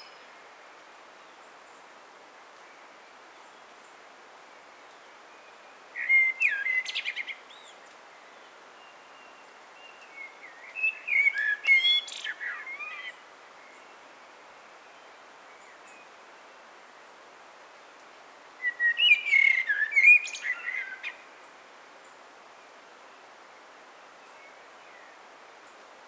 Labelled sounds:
Common Blackbird (Turdus merula)
- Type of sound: song